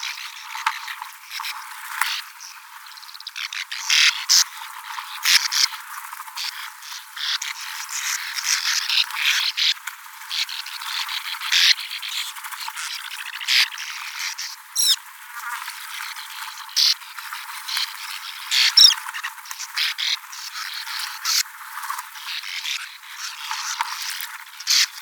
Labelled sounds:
Pale Martin (Riparia diluta)